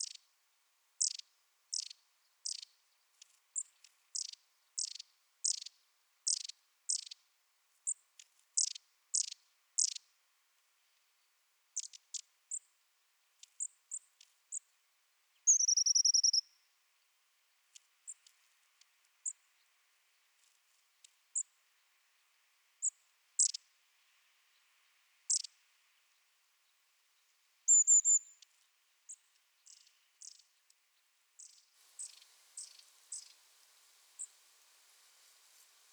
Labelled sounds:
Long-tailed Tit (Aegithalos caudatus)